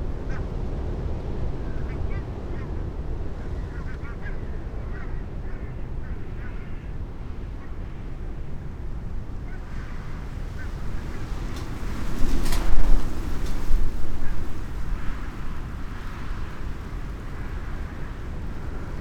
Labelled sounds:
Barnacle Goose (Branta leucopsis)